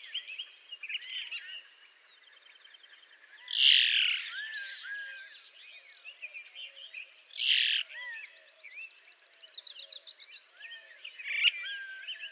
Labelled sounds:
Phainopepla (Phainopepla nitens)